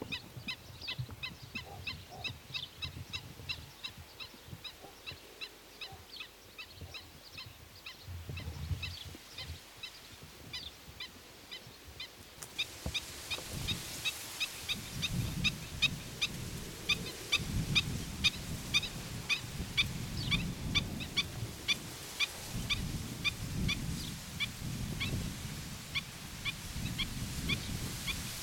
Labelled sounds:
Black-winged Stilt (Himantopus himantopus)
- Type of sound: alarm call, flight call
- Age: adult
- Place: Le petit mothais (près de Champagné-les-Marais), Vendée, Pays de la Loire, France
- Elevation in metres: 0
- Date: 2021-07-29 12:00